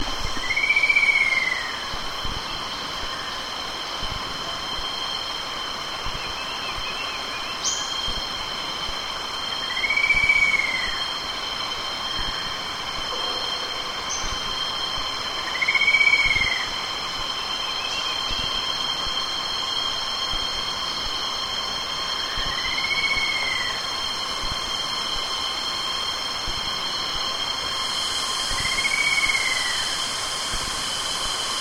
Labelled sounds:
Yellow-billed Kingfisher (Syma torotoro)
- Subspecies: torotoro
- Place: Dabra, Southern Mamberamo basin, Papua, Indonesia
- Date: 2000-09-03 14:10